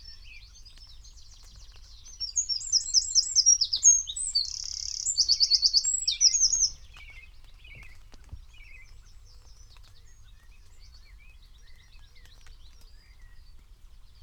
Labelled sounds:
Eurasian Wren (Troglodytes troglodytes)
- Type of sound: song